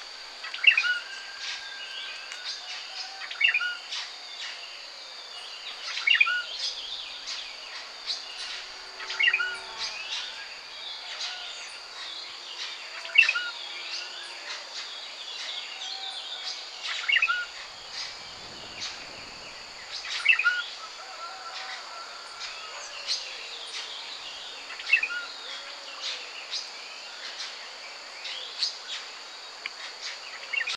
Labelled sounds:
White-bellied Wren (Uropsila leucogastra)
- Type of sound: song